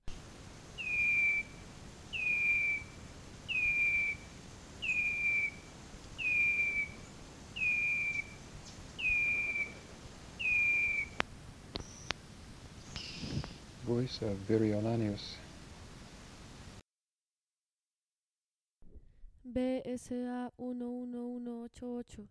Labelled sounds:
Slaty-capped Shrike-Vireo (Vireolanius leucotis)
- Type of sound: song
- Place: Risaralda, Alto de Pisones, Colombia
- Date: 1993-04-14